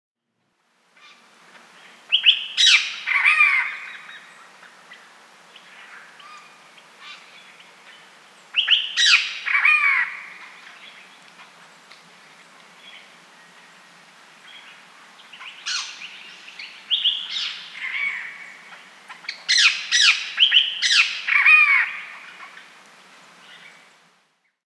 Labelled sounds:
White-browed Babbler (Pomatostomus superciliosus)
- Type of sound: call
- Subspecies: ashbyi
- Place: Tomingley Rd, Dryandra Woodland, Western Australia, Australia
- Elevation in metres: 340
- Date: 2017-07-31 07:30